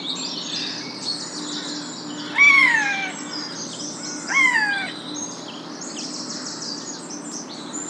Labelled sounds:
Common Buzzard (Buteo buteo)
- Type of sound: call
- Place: Ireland (near Cobh), Cork, County Cork, Ireland
- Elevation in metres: 30
- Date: 2021-02-27 09:00